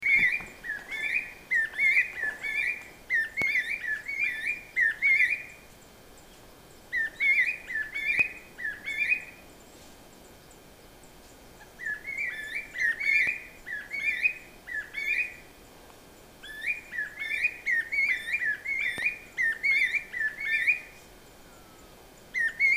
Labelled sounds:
Mount Victoria Babax (Pterorhinus woodi)
- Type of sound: song
- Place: Mount Victoria, Myanmar
- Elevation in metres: 2800
- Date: 2011-01-15 08:00